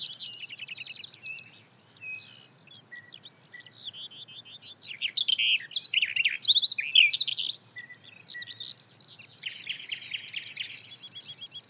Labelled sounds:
Barred Warbler (Curruca nisoria)
- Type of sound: song